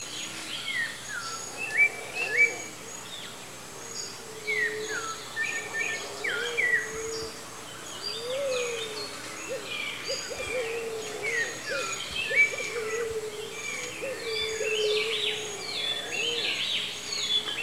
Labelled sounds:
Clay-colored Thrush (Turdus grayi)
- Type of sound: song
- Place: Rancho Cielito, Tamaulipas 100 -, Mexico
- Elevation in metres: 1000
- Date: 2000-06-03 11:00